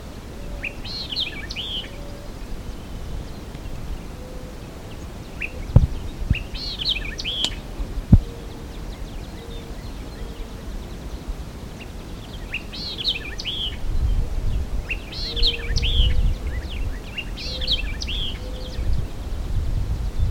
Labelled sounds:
White-eyed Vireo (Vireo griseus)
- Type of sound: song